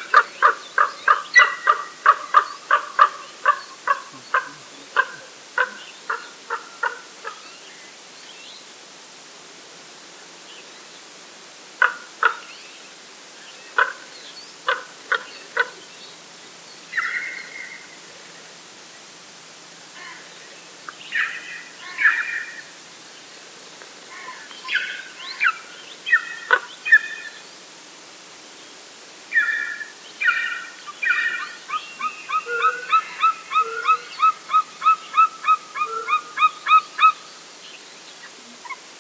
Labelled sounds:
Golden Eagle (Aquila chrysaetos)
- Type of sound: call